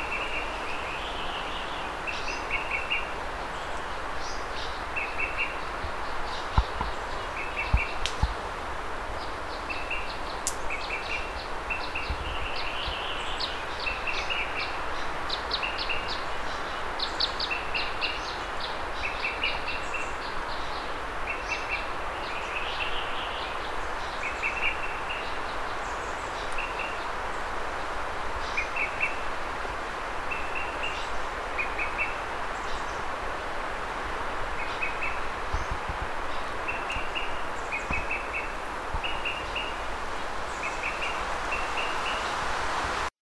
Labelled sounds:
Olive-sided Flycatcher (Contopus cooperi)